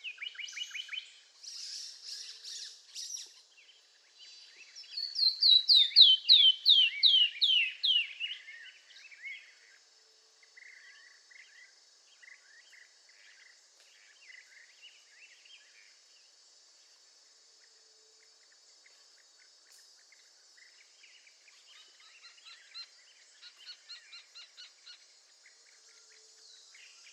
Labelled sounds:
Canyon Wren (Catherpes mexicanus)